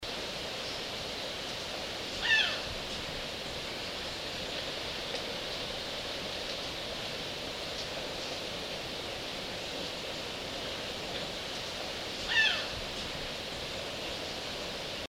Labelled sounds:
Guianan Cock-of-the-rock (Rupicola rupicola)
- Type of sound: call
- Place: Ciudad Pérdida/ Puerto Santander, Amazonas, Colombia
- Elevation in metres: 320
- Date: 2022-02-18 07:30